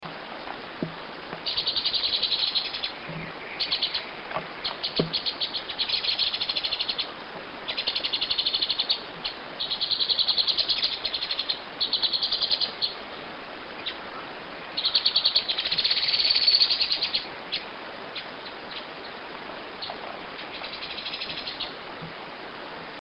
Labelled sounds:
Greenish Tyrannulet (Phyllomyias virescens)
- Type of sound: call, song
- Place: Gleba maior Reserva Biológica Estadual do Sassafrás, Doutor Pedrinho, Santa Catarina, Brazil
- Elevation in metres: 920
- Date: 2007-08-04